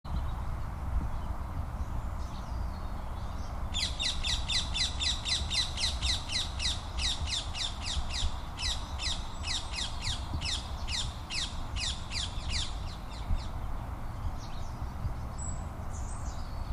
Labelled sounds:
Rose-ringed Parakeet (Psittacula krameri)
- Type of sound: call
- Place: parque del alamillo, sevilla, andalucía, Spain
- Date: 2014-11-10
- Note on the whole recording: Urban park with natural vegetation and a lake. Un gran parque periurbano con vegetación autóptona y dos lagos